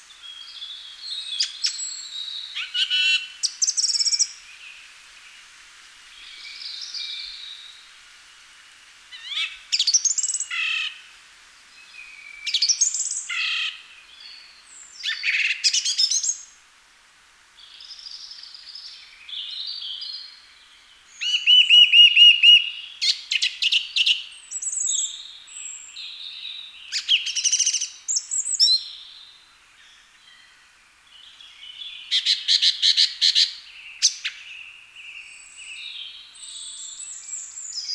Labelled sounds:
Song Thrush (Turdus philomelos)
- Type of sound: song